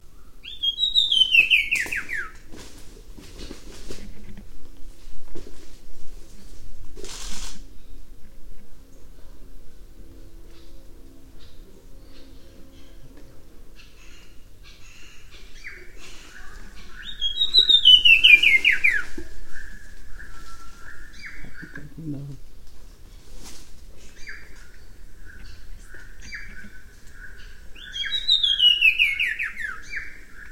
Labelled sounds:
Sumichrast's Wren (Hylorchilus sumichrasti)
- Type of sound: song
- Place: Amatlan, Veracruz, Mexico
- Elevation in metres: 700
- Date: 2014-01-19 11:30